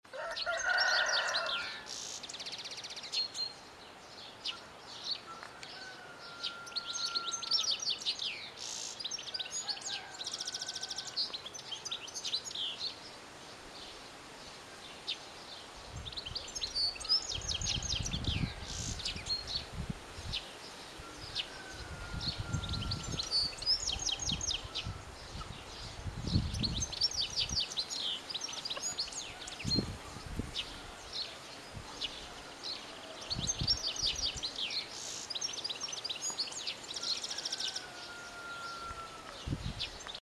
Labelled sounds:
European Goldfinch (Carduelis carduelis)
- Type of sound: song
- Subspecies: carduelis
- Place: Toky, Pidvolochys'kyi district, Ternopil's'ka oblast, Ukraine
- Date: 2015-06-27